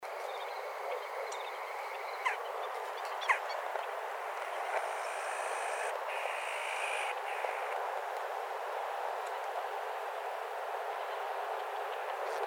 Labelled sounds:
Black Rail (Laterallus jamaicensis)
- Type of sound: call, calls, growl
- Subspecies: murivagans
- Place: Ventanilla Beach, Lima dept., Peru
- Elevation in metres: 2
- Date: 2010-06-21 12:00